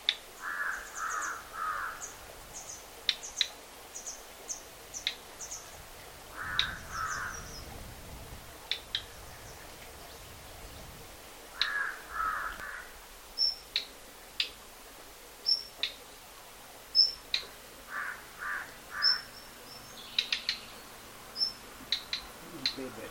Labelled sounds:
Indian Blue Robin (Larvivora brunnea)